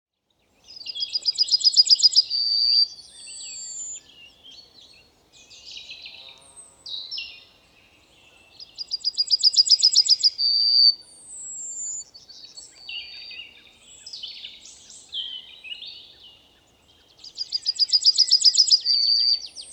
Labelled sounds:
Yellowhammer (Emberiza citrinella)
- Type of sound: song
- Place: Niepołomice Forest, Wieliczka County, Lesser Poland Voivodeship, Poland
- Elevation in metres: 200
- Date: 2024-03-31 19:25